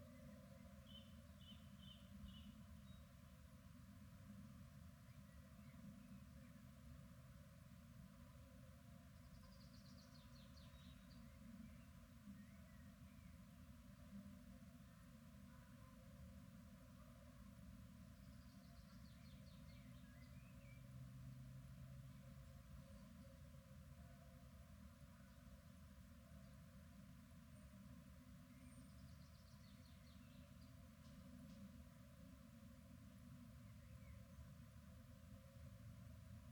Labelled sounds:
Song Thrush (Turdus philomelos)